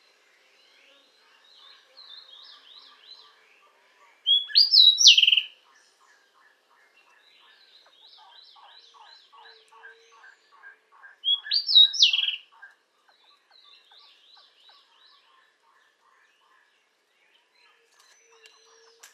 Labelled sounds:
Happy Wren (Pheugopedius felix)
- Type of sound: song